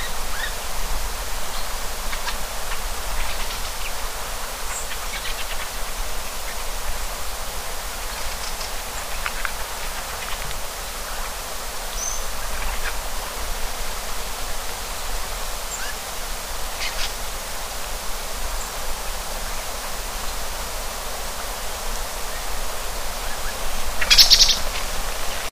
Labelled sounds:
Fieldfare (Turdus pilaris)